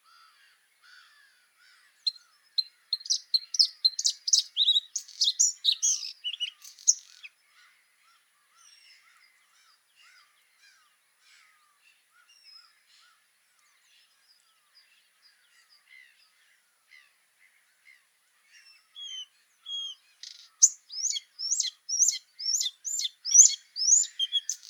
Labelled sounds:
Bluethroat (Luscinia svecica)
- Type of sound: song